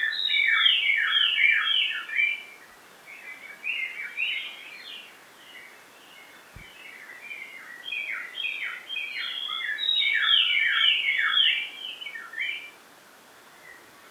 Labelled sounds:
White-browed Robin-Chat (Cossypha heuglini)
- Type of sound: call